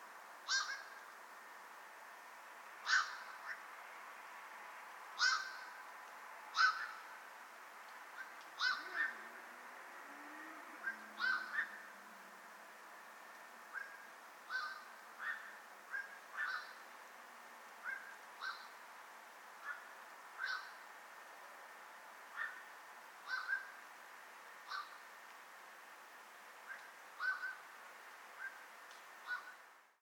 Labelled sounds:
Black-crowned Night Heron (Nycticorax nycticorax)
- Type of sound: nocturnal flight call